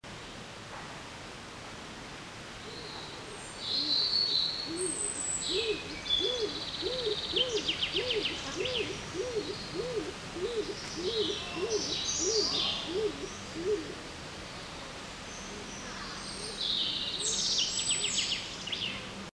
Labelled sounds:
Stock Dove (Columba oenas)
- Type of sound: song
- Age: adult
- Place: Köln, Schlosspark Stammheim, Germany
- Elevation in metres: 50
- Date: 2021-06-27 11:37
- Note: One of at least five singers in the park at this time